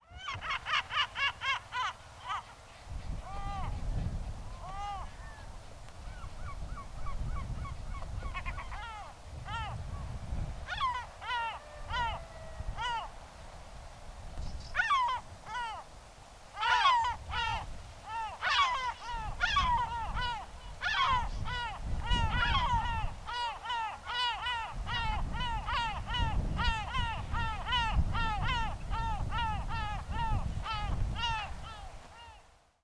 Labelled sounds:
Yellow-legged Gull (Larus michahellis)
- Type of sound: duet, flight call
- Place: La Janda (near Conil de la Frontera), Cádiz, Andalusia, Spain
- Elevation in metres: 0
- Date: 2024-01-14 12:00